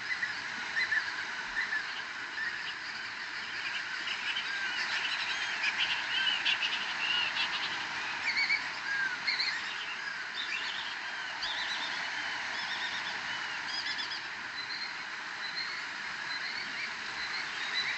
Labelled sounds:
Barolo Shearwater (Puffinus baroli)